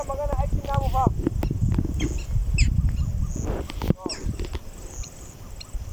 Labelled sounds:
Striated Heron (Butorides striata)
- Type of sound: call
- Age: adult
- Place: Bank of River Benue (near Jimeta), Adamawa, Nigeria
- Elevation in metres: 150
- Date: 2022-01-17 17:00
- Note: Sound made while flying down to a muddy shoreside